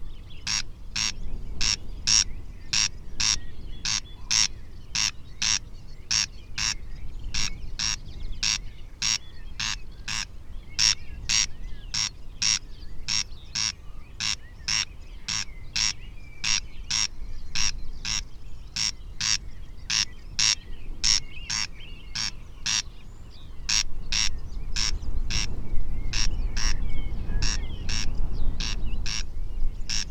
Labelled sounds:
Corn Crake (Crex crex)
- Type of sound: song